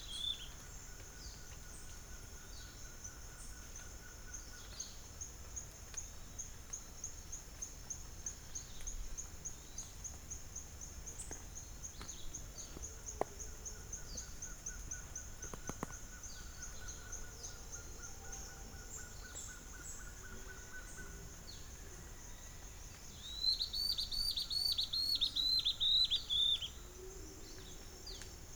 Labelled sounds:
Spotted Antbird (Hylophylax naevioides)
- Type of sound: song